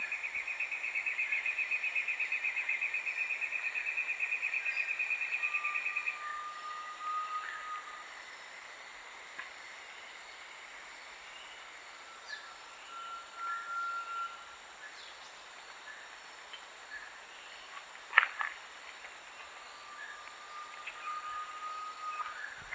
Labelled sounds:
Black-crowned Pitta (Erythropitta ussheri)
- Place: Danum Valley, Sabah, Borneo, Malaysia
- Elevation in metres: 160
- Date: 2022-09-12 06:48
- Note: Filtrado con Audacity